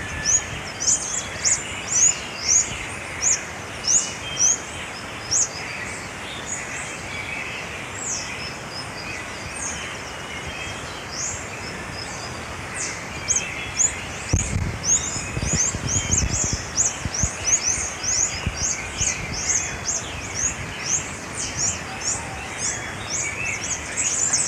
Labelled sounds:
Rufous-chested Tanager (Thlypopsis ornata)
- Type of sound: group chatter